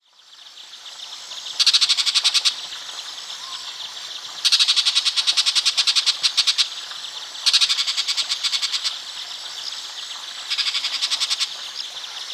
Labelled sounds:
Grey-backed Shrike (Lanius tephronotus)
- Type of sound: call
- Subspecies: tephronotus
- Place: Chiang Rai HRDI, Huai Chomphu, Mueang Chiang Rai District, Chiang Rai, Thailand
- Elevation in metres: 1500
- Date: 2023-10-15 12:43